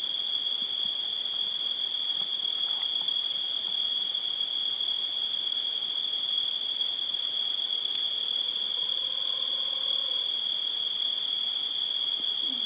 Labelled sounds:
West Peruvian Screech Owl (Megascops roboratus)
- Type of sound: song